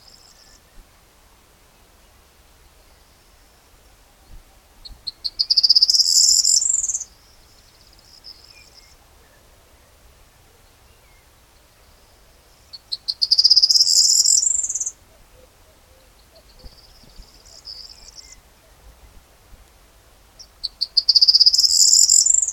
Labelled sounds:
Corn Bunting (Emberiza calandra)
- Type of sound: song